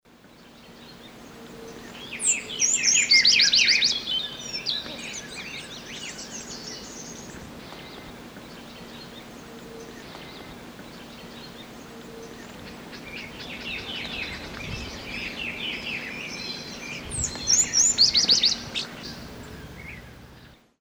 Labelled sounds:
White-winged Brushfinch (Atlapetes leucopterus)
- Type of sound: song
- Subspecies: dresseri
- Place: Loja: SE of Celica, Ecuador
- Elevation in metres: 1550